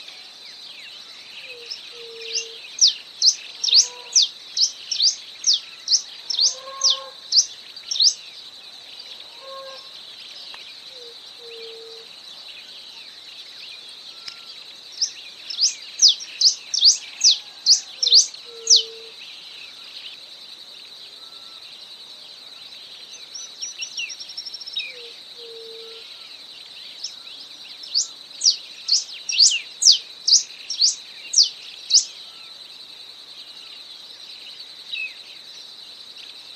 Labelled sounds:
Black-and-rufous Warbling Finch (Poospiza nigrorufa)
- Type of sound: song
- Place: Parque Estadual do Esphinillo Barra do Quaraí, Brazil
- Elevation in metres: 70
- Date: 2021-11-04 6:19